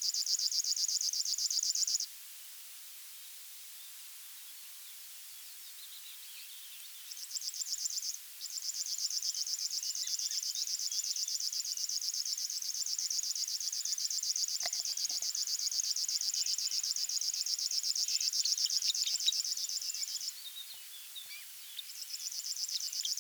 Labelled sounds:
River Warbler (Locustella fluviatilis)
- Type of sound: song